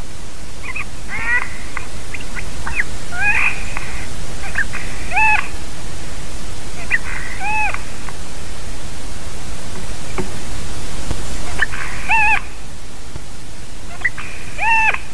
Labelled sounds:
Eurasian Jay (Garrulus glandarius)
- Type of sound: song